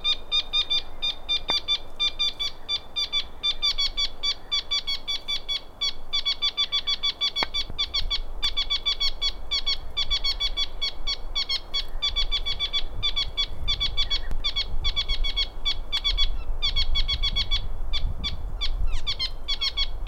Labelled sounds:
Yunnan Nuthatch (Sitta yunnanensis)
- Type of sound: call